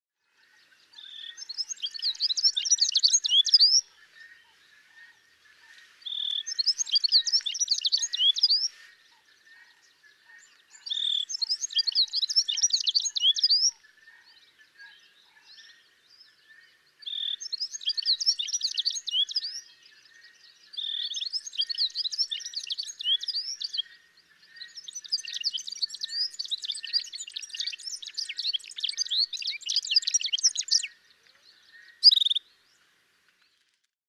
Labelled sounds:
Cape Canary (Serinus canicollis)
- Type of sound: song
- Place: Paarl Mountain area, Paarl, Western Cape, South Africa
- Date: 2017-09-17 09:00